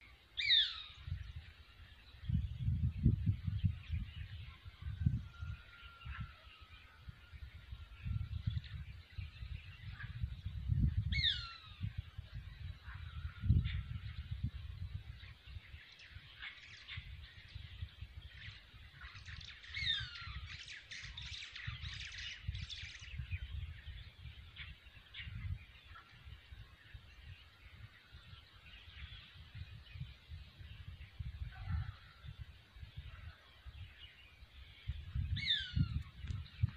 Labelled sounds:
Lizard Buzzard (Kaupifalco monogrammicus)
- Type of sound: call, song
- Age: juvenile
- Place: Mandegee farm, oloitoktok, Kenya
- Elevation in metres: 1500
- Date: 2020-08-14 10:11